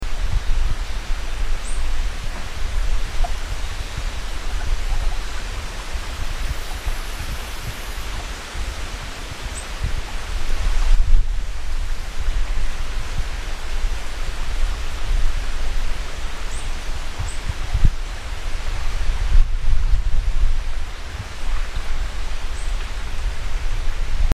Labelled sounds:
Short-billed Honeycreeper (Cyanerpes nitidus)
- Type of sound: call
- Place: Tunnel near Tarapoto, San Martin, Peru
- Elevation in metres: 450
- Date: 2006-09-26 14:00
- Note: Calling male, not too far away